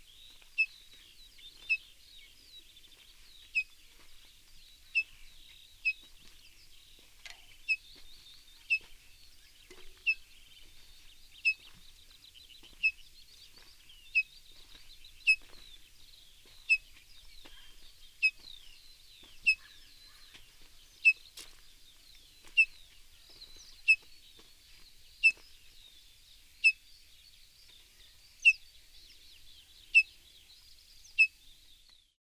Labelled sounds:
Ortolan Bunting (Emberiza hortulana)
- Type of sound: alarm call